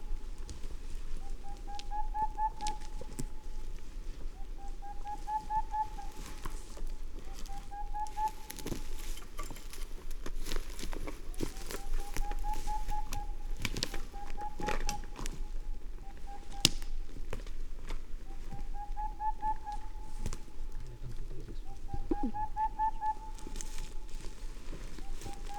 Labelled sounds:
Boreal Owl (Aegolius funereus)
- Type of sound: call